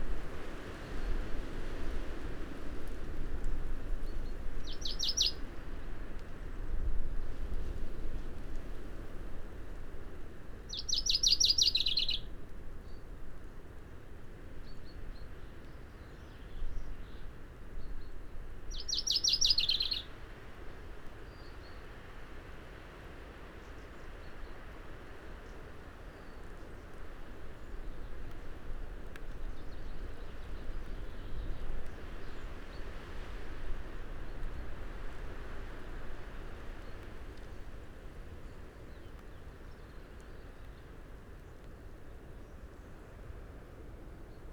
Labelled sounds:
Common Chaffinch (Fringilla coelebs)
- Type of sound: song